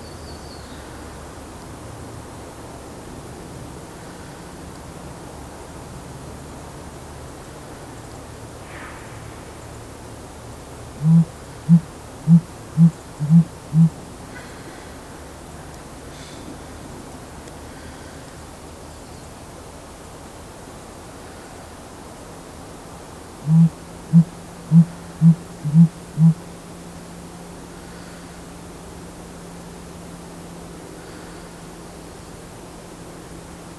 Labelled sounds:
Sooty Grouse (Dendragapus fuliginosus)
- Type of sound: song